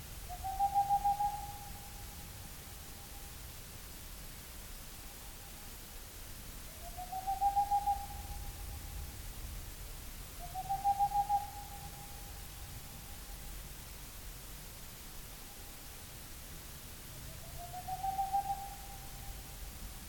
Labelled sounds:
Boreal Owl (Aegolius funereus)
- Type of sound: song